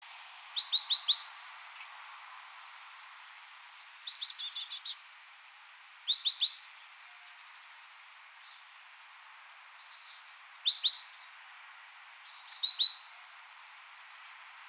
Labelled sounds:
Great Tit (Parus major)
- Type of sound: call
- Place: Mława (near Mlawa), Mława County, Masovian Voivodeship, Poland
- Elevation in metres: 140
- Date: 2013-08-07 12:00